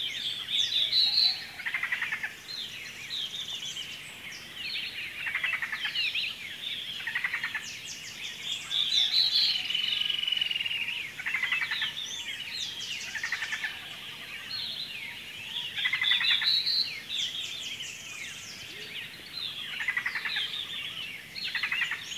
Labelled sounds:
Henna-hooded Foliage-gleaner (Clibanornis erythrocephalus)
- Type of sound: song